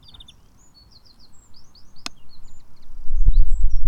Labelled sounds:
Eurasian Wren (Troglodytes troglodytes)
- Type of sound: song
- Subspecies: troglodytes
- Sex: male
- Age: adult
- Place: Sully, Vale of Glamorgan, Wales, United Kingdom
- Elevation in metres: 0
- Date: 2017-06-29 12:30